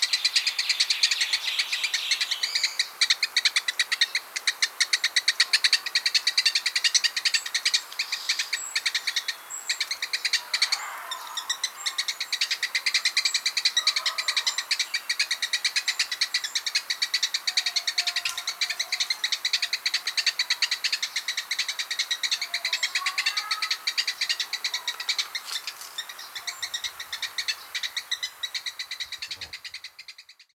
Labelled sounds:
Des Murs's Wiretail (Sylviorthorhynchus desmurii)
- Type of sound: alarm call